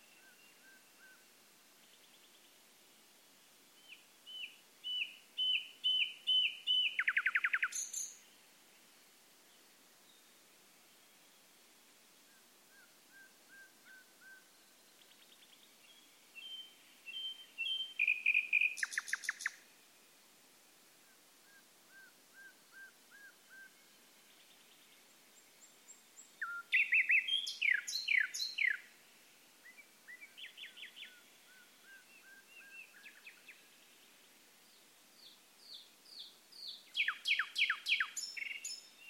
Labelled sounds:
Common Nightingale (Luscinia megarhynchos)
- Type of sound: song